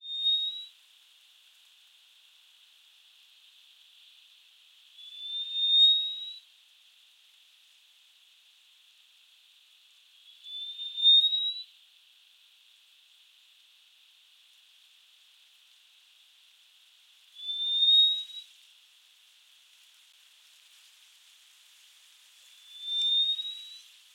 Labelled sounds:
Olive Whistler (Pachycephala olivacea)
- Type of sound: song, subsong
- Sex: male
- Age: adult
- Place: Wye, District Council of Grant, South Australia, Australia
- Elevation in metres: 10
- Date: 2021-08-15 07:30
- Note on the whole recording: An adult bird which was very vocal albeit shy and skulking amongst thick tangled vegetation. This individual sang two distinct dialects in its song